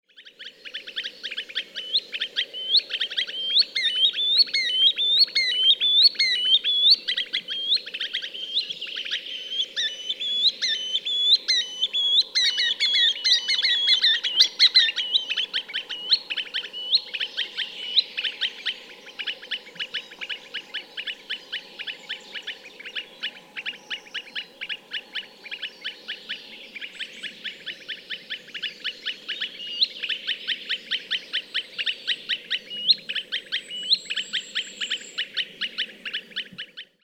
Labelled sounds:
Green Sandpiper (Tringa ochropus)
- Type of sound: call
- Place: Võnnu Parish, Tartu County, Estonia
- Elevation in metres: 40
- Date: 2014-04-19 06:00